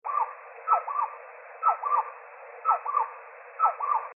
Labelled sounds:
Tawny-collared Nightjar (Antrostomus salvini)
- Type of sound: song
- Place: Santiago, Santiago, Nuevo León, Mexico
- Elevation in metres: 650
- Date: 2021-04-15 06:30